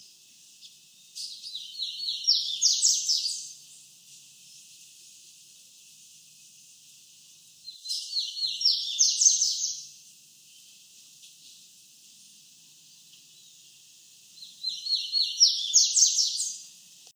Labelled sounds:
Yellow-bellied Seedeater (Sporophila nigricollis)
- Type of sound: call
- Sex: male
- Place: Entre Rios, Florencia-Caquetá, Colombia
- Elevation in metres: 360
- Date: 2015-05-27 07:30